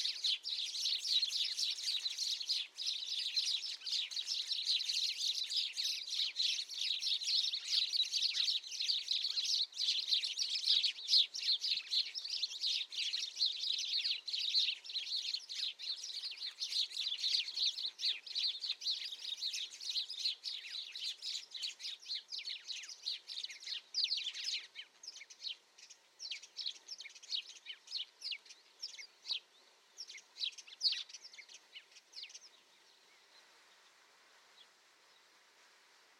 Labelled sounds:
House Sparrow (Passer domesticus)
- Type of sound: call